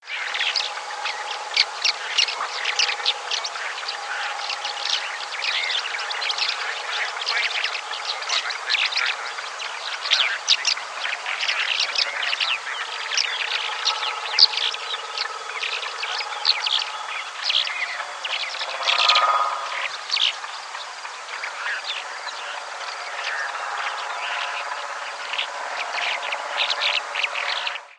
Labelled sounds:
Bimaculated Lark (Melanocorypha bimaculata)
- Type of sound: song
- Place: Sankod, Ahmedabad, Gujarat, India
- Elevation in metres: 20
- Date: 2020-02-16 08:30